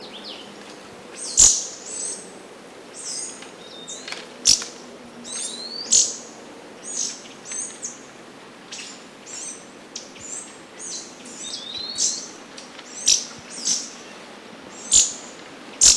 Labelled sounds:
Yellow-green Grosbeak (Caryothraustes canadensis)
- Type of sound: call
- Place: El Pauji road, Bolivar 750 -, Venezuela
- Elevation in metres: 950
- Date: 2002-07-30 17:00